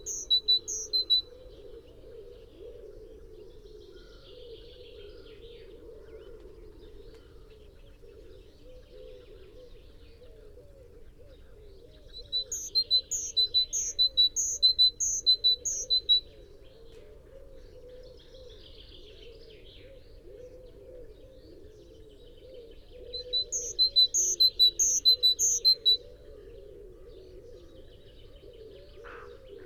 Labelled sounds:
Great Tit (Parus major)